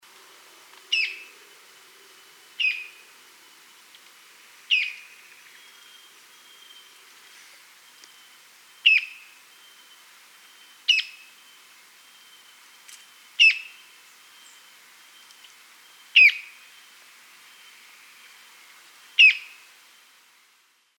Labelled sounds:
Great Xenops (Megaxenops parnaguae)
- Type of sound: call
- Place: Chapada do Araripe. National Forest above Crato, Brazil
- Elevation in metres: 900
- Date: 2001-11-14 15:10
- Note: Dry forest. Natural